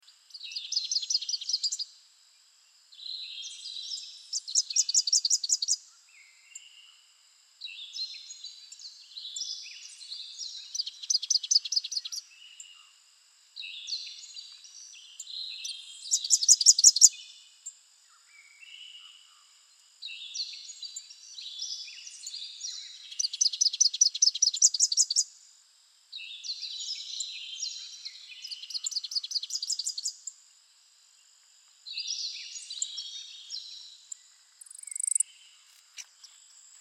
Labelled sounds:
Rufous-capped Warbler (Basileuterus rufifrons)
- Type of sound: song
- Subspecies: caudatus
- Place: Arroyo Hondo, Km 260 on Carretera 16 west of Yécora, Sonora, Mexico
- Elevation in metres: 1600
- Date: 2019-07-29 17:29
- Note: singing from 4 m up, near the top of a small oak tree; El Aguajito